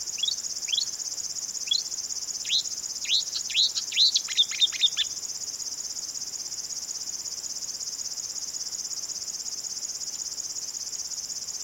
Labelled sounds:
Marsh Warbler (Acrocephalus palustris)
- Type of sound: song